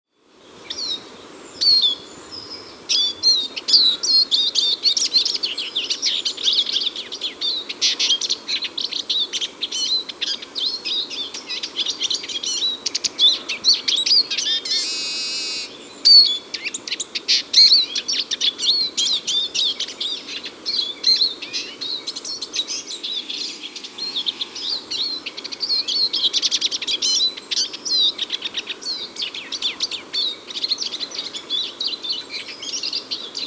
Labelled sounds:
Eurasian Siskin (Spinus spinus)
- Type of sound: mimicry/imitation, song
- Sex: male
- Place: Stange, Hedmark, Norway
- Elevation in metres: 150
- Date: 2020-02-28 15:07
- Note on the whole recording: Lophophanes cristatus and Loxia imitations